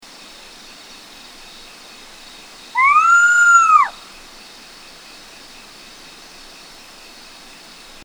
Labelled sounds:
Mottled Owl (Strix virgata)
- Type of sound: canto
- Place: Trilha dos Tucanos, Tapirai, São Paulo, Brazil
- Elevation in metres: 730
- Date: 2016-05-15 21:15
- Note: remarks:Apenas um canto na gravação; habitat:Mata Atlântica; recorder:Sony PCM-M10; microphone:Sennheiser ME-066; volume setting:7.; weather:Ceu aberto